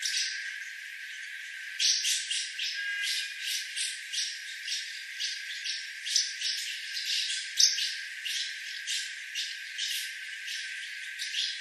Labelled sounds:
Common House Martin (Delichon urbicum)